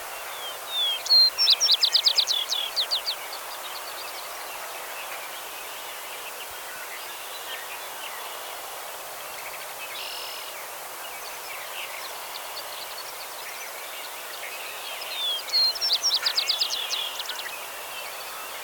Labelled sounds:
Vesper Sparrow (Pooecetes gramineus)
- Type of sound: song
- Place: Ferguson Township (near State College), Centre County, Pennsylvania, United States
- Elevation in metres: 380
- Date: 2020-05-17 10:00